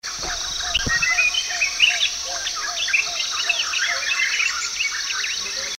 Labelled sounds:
Little Greenbul (Eurillas virens)
- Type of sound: call, song
- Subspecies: virens
- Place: Mount Kupe, Nature Trail, Nyasoso, Cameroon
- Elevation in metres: 1100
- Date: 2012-03-31